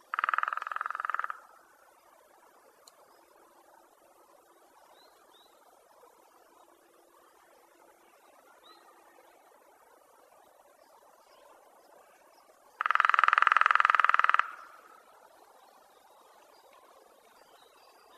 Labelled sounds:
Lesser Spotted Woodpecker (Dryobates minor)
- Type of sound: drumming